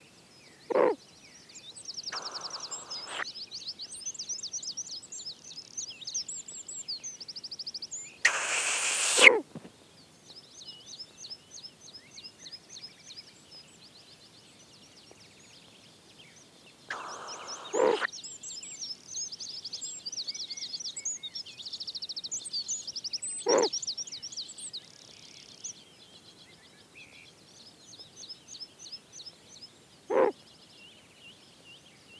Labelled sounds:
Short-eared Owl (Asio flammeus)
- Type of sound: begging call, call, hatchling or nestling
- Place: Kielder Forest, Northumberland, England, United Kingdom
- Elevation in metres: 200
- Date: 1990-06-16 04:30